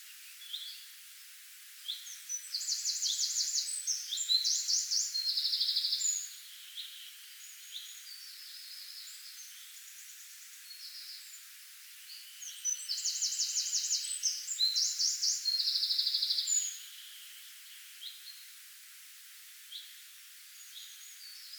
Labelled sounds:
Eurasian Wren (Troglodytes troglodytes)
- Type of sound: song